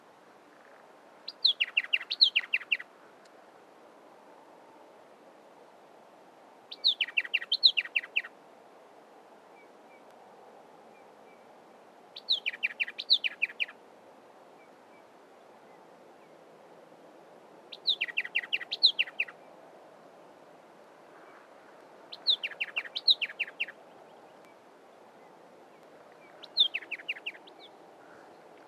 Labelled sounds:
Layard's Warbler (Curruca layardi)
- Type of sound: song
- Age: adult
- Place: Emthanjeni Local Municipality, Bo-Karoo, Northern Cape, South Africa
- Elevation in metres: 1400
- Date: 2020-10-16 10:30
- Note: Birds seen singing from the top of a bush on a rocky outcrop in the morning in springtime